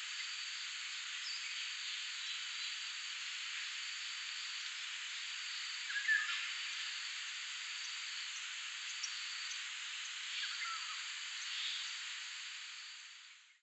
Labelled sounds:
Asian Brown Flycatcher (Muscicapa dauurica)
- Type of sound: subsong